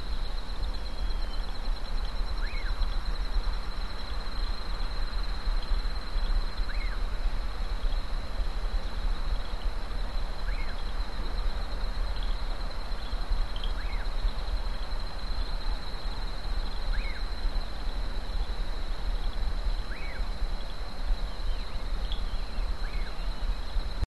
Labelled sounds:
Pauraque (Nyctidromus albicollis)
- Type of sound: call